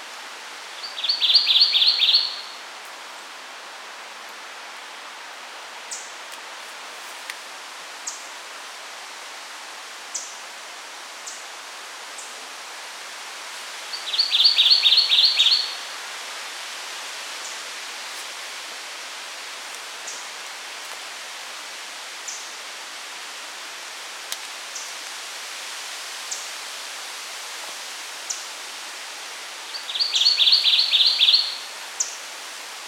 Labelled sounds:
Kentucky Warbler (Geothlypis formosa)
- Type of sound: song